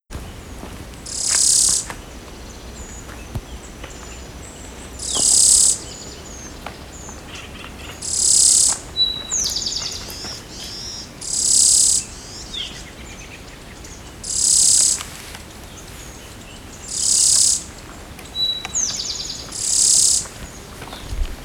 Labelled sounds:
Crescent-chested Warbler (Oreothlypis superciliosa)
- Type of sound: song
- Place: Mesa Campanero, Yécora, Sonora, Mexico
- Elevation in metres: 2100
- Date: 2022-08-06 06:30